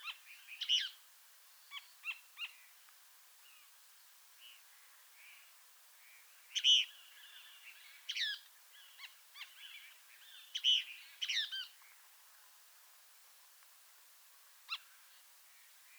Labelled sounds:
Cassin's Kingbird (Tyrannus vociferans)